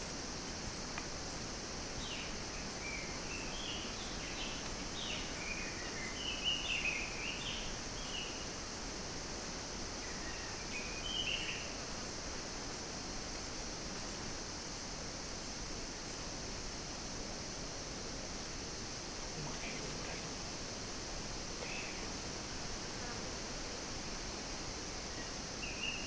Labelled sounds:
Santa Cruz White-eye (Zosterops sanctaecrucis)
- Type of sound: song